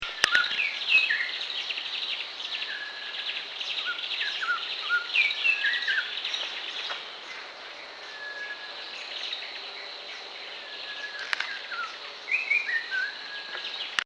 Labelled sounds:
Rwenzori Hill Babbler (Sylvia atriceps)
- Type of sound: song
- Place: Nyungwe Forest, Rwanda
- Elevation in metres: 2101
- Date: 2010-11-17 08:15